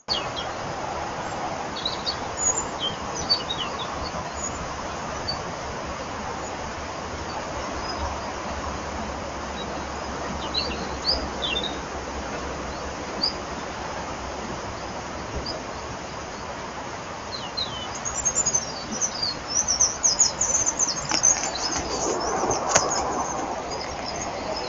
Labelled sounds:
European Robin (Erithacus rubecula)
- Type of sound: song
- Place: Montaña Central (near Mieres), Asturias, Principado de Asturias, Spain
- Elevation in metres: 200
- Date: 2016-03-02 09:30
- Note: Fuente: Naturaleza, Fauna y Flora de Asturias